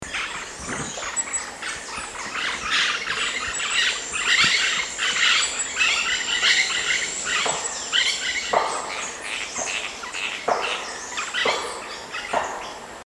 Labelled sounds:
Painted Parakeet (Pyrrhura picta)
- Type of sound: call, flight call
- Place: Amajari, State of Roraima, Brazil
- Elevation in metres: 130
- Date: 2019-02-02 07:30